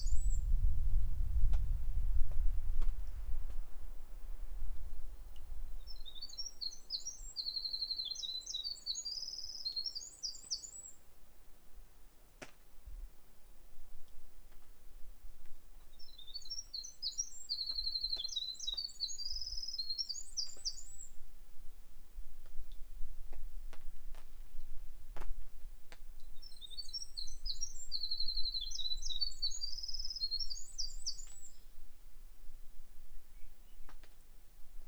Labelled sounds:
Winter Wren (Troglodytes hiemalis)
- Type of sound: song